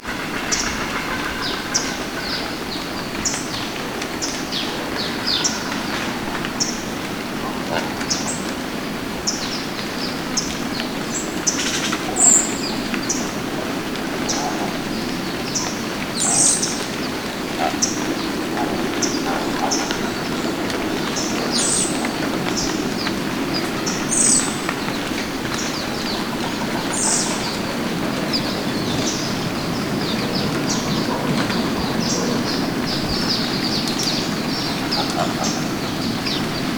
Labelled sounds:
Arctic Warbler (Phylloscopus borealis)
- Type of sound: call
- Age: adult
- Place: Junction of Lily Beach Rd and Linkwater Rd, Christmas Island, Australia
- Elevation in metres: 150
- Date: 2021-12-25 06:09
- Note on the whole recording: A recording of the contact call of an Arctic Warbler Phylloscopus borealis. This is the first confirmed Arctic Warbler detected on Christmas Island, Australia, although it has been detected before on Cocos (Keeling) Islands and Ashmore Reef. The Arctic Warbler is calling regularly at roughly 1.2 second intervals throughout the recording but is not very loud compared with other species calling and environmental noise. The recording has not been filtered but has been clipped from the original recording and amplified to this level